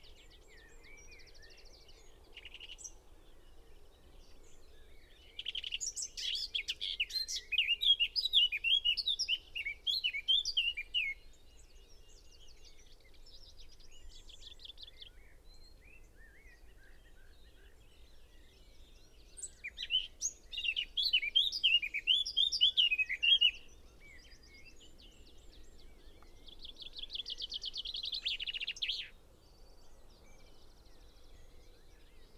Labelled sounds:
Eurasian Blackcap (Sylvia atricapilla)
- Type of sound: song